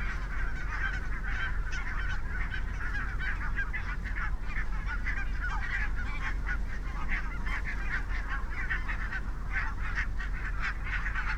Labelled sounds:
Barnacle Goose (Branta leucopsis)